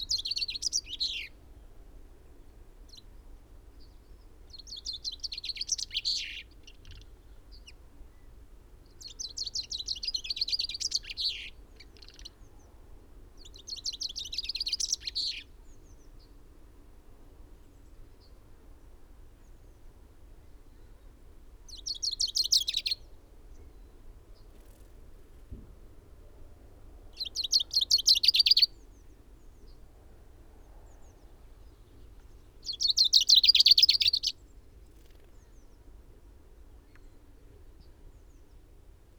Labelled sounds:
Common Chaffinch (Fringilla coelebs)
- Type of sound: song